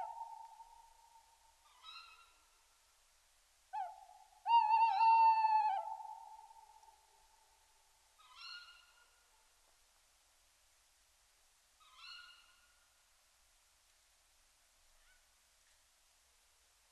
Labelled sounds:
Tawny Owl (Strix aluco)